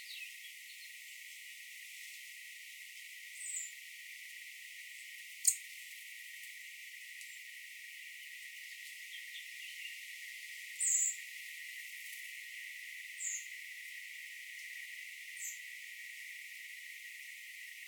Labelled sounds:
Common Blackbird (Turdus merula)
- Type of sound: call